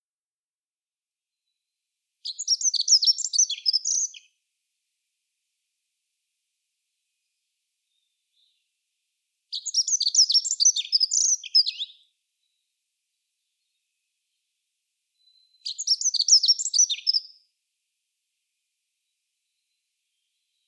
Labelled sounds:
Dunnock (Prunella modularis)
- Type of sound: song
- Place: Essen-Werden, Ruhrgebiet, Nordrhein-Westfalen, Germany
- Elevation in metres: 90
- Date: 2017-03-10 15:10